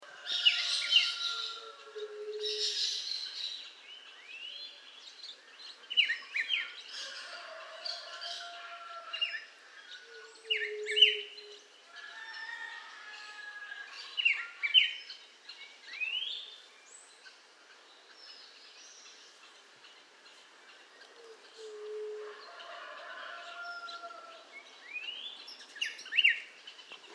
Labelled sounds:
Yellow Grosbeak (Pheucticus chrysopeplus)
- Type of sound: song
- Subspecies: chrysopeplus
- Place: Copala, Concordia, Sinaloa, Mexico
- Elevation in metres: 500
- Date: 2019-04-22 10:14
- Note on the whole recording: two note song phrases, becoming a little longer later